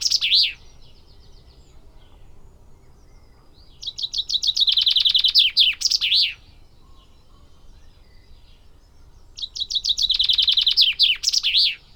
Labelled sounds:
Common Chaffinch (Fringilla coelebs)
- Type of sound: song